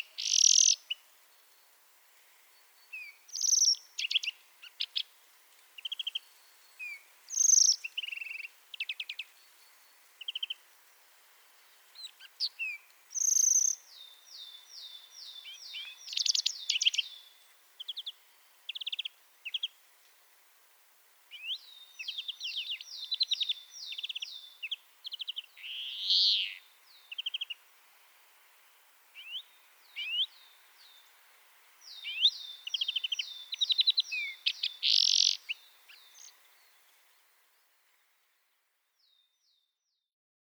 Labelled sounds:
European Greenfinch (Chloris chloris)
- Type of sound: song